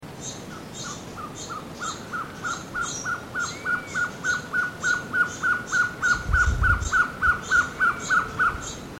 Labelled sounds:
Gartered Trogon (Trogon caligatus)
- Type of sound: song
- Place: Cañon del Sumidero, Chiapas, Mexico
- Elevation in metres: 1325
- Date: 2005-12-19 9:30
- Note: At about Km 18